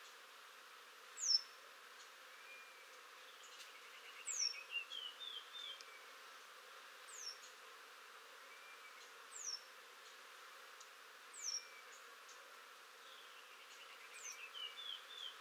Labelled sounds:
Fan-tailed Warbler (Basileuterus lachrymosus)